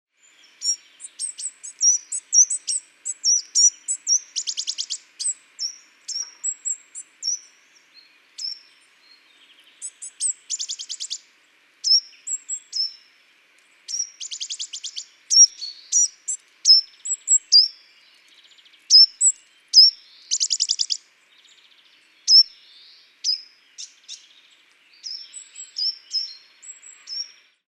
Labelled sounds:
Coal Tit (Periparus ater)
- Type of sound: call
- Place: São Lourenço, Setúbal, Setúbal, Portugal
- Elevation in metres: 320
- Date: 2018-05-02 17:00